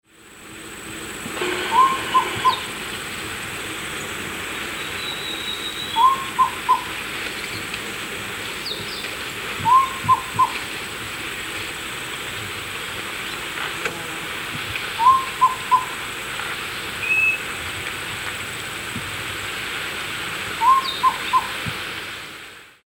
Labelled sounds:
Dusky Pigeon (Patagioenas goodsoni)
- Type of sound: song
- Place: Los Ríos: 'Río Palenque Science Center', Ecuador
- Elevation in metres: 200
- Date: 1995-12-02 16:00